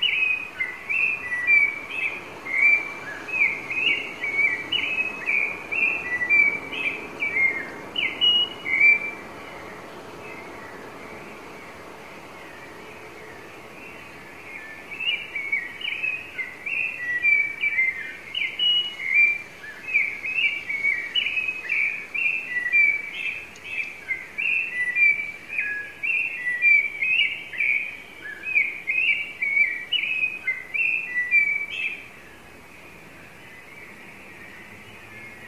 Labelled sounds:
Rufous-bellied Thrush (Turdus rufiventris)
- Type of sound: song